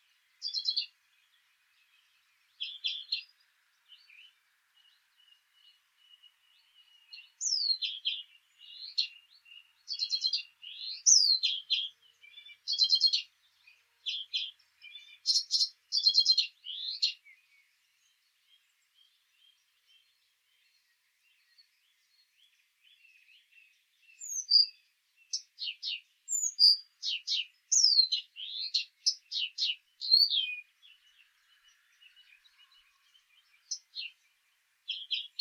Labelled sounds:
Blyth's Reed Warbler (Acrocephalus dumetorum)
- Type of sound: song